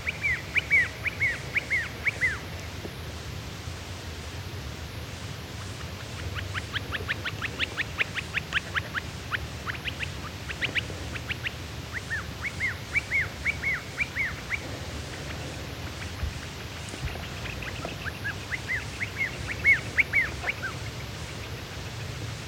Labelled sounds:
Jameson's Snipe (Gallinago jamesoni)